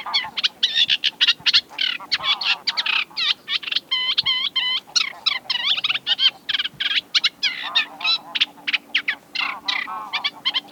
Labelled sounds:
Eurasian Reed Warbler (Acrocephalus scirpaceus)
- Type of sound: song